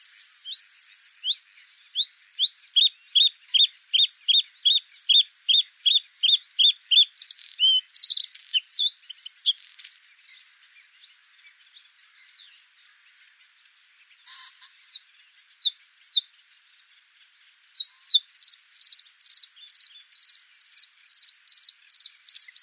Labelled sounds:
Bluethroat (Luscinia svecica)
- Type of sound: song